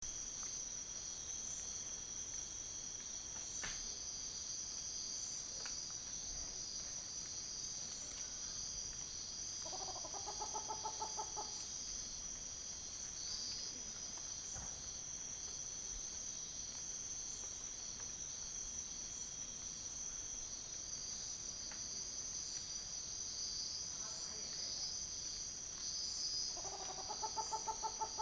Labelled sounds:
Pacific Screech Owl (Megascops cooperi)
- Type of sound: song
- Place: San Simian Eco-Resort, Laguna de Apoyo, Departamento de Masaya, Nicaragua
- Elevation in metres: 80
- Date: 2017-09-25 22:30